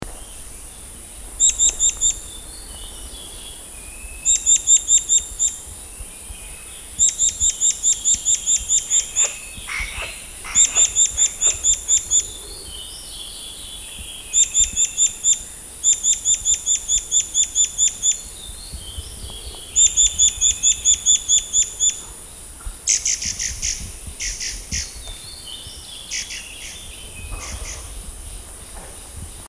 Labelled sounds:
Long-tailed Sibia (Heterophasia picaoides)
- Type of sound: call, song
- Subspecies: wrayi
- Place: Telecom loop. Fraser's Hill (Bukit Fraser), Pahang, Malaysia
- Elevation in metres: 1300
- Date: 2022-06-03 07:00